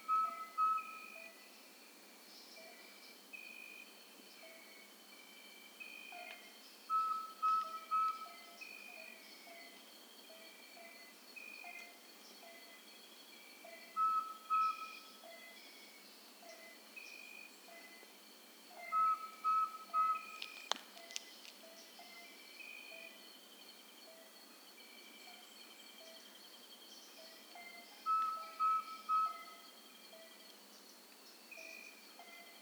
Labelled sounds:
East Brazilian Pygmy Owl (Glaucidium minutissimum)
- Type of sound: song